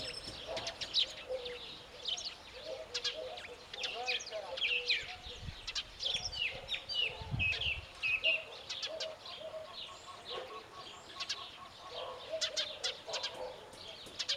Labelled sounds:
Song Thrush (Turdus philomelos)
- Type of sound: song